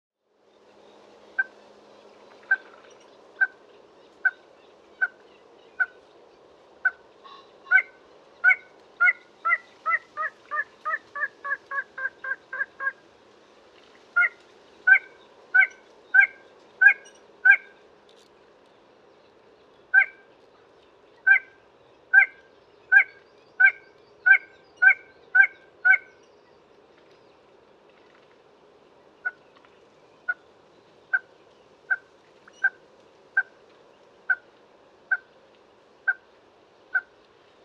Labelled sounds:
Little Crake (Zapornia parva)
- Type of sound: song
- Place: Groot Rietveld, Kallo, Oost-Vlaanderen, Belgium
- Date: 2011-05-03